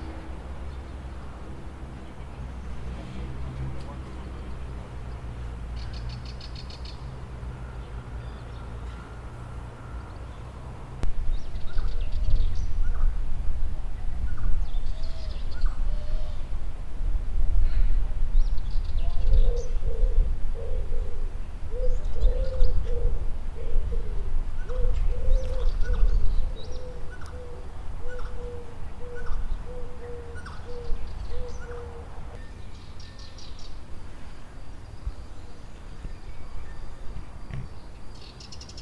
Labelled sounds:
Sardinian Warbler (Curruca melanocephala)